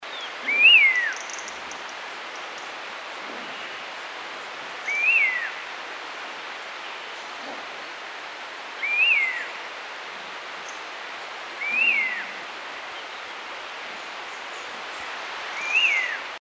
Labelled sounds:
Chestnut-crowned Laughingthrush (Trochalopteron erythrocephalum)
- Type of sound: song
- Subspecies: nigrimentum
- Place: Forest below Takstang Monastery, Paro, Bhutan
- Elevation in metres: 2600
- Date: 2012-11-03 07:30
- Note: Bird singing from mixed woodland next to the trail up to the monastery. A couple of the local dogs were playing around here to